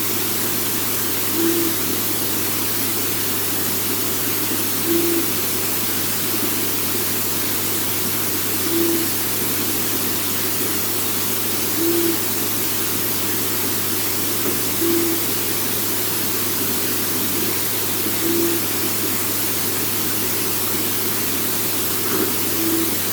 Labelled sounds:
Long-eared Owl (Asio otus)
- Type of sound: song